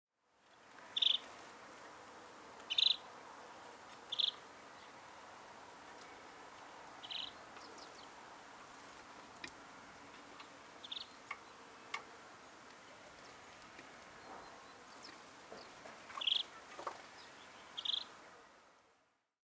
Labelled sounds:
Alpine Accentor (Prunella collaris)
- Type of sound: call
- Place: Cordes-sur-Ciel, Tarn, Occitanie, France
- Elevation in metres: 280
- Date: 2023-01-07 11:50
- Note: High-pass filtered. ls5 + internal mics